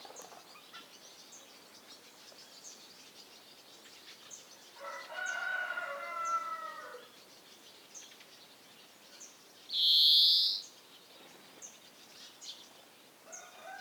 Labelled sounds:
European Greenfinch (Chloris chloris)
- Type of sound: song